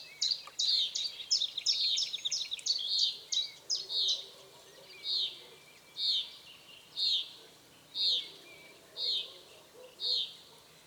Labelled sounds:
Common Chiffchaff (Phylloscopus collybita)
- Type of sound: song